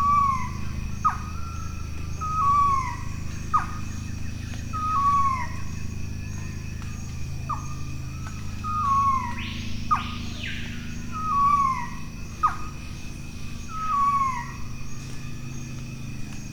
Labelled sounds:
Pavonine Quetzal (Pharomachrus pavoninus)
- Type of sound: song